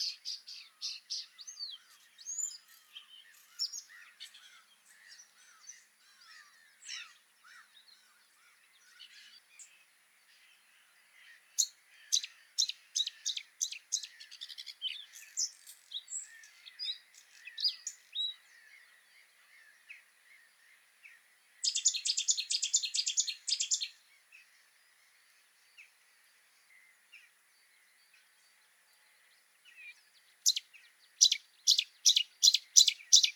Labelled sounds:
Bluethroat (Luscinia svecica)
- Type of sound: song